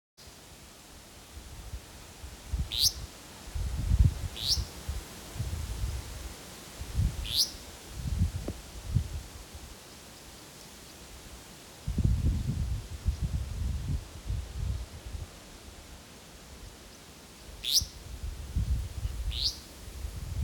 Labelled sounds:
Restless Flycatcher (Myiagra inquieta)
- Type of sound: call
- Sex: male
- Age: adult
- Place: Rise and Shine Nature Conservation Reserve, Australia
- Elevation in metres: 300
- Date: 2023-11-12 08:00
- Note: At the end of the Nature Walk near 'picket 8'. There was also a female in the location, and some male and female Pink Robins. Good weather, clear sky, 15-20 kmh wind